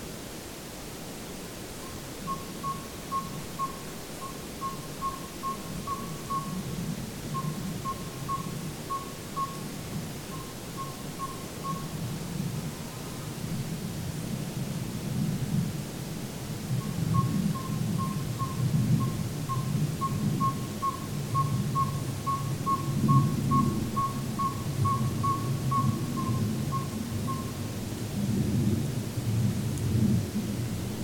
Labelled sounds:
Northern Saw-whet Owl (Aegolius acadicus)